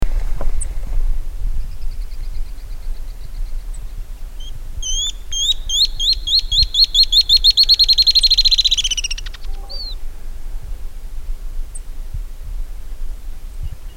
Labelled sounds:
Vilcabamba Thistletail (Asthenes vilcabambae)
- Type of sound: song
- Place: Provincia de La Convención, Cuzco, Peru
- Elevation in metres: 3700
- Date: 2016-09-22 17:30
- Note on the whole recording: In response to playback. In low, wet, scrubby, paramo/puna type vegetation at the edge of agriculture. Right at the pass/road fork above the town of Vilcabamba proper. All recordings from this location are the same 1-2 individual(s)